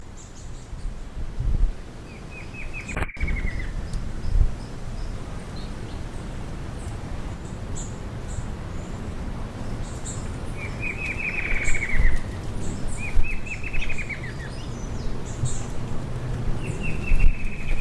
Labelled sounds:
Rufous-margined Antwren (Herpsilochmus rufimarginatus)
- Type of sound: song
- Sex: female, male
- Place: Campeche, Florianópolis, Santa Catarina state, Brazil
- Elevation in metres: 300
- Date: 2014-08-06 15:00